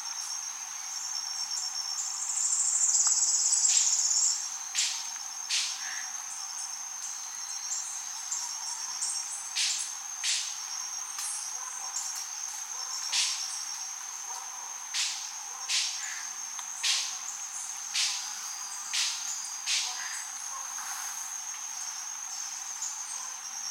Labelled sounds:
White-bearded Manakin (Manacus manacus)
- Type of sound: call